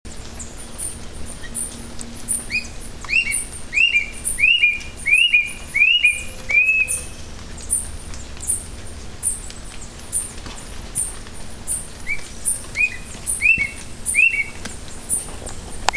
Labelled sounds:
Bright-rumped Attila (Attila spadiceus)
- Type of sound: call, song
- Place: Mindo, Pichincha, Ecuador
- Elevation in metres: 1800
- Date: 2006-12-02 07:15